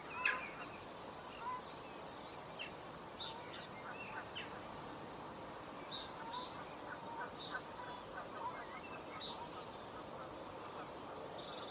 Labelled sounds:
Canada Goose (Branta canadensis)
- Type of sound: flight call
- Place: Brederolaan, Eindhoven, Noord-Brabant, Netherlands
- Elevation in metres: 20
- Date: 2019-04-21 06:27